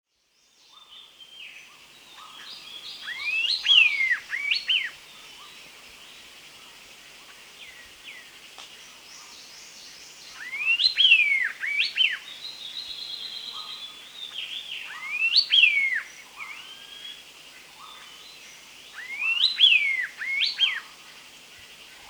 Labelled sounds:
Vietnamese Cutia (Cutia legalleni)
- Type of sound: song
- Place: Mount Lang Bian, Vietnam
- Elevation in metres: 2000